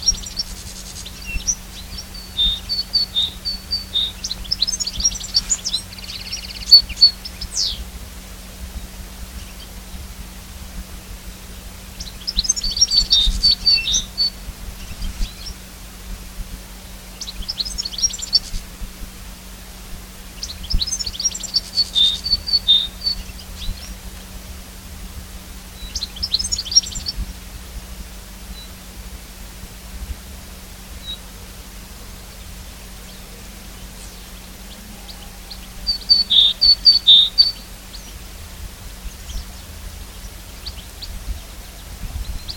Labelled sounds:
European Goldfinch (Carduelis carduelis)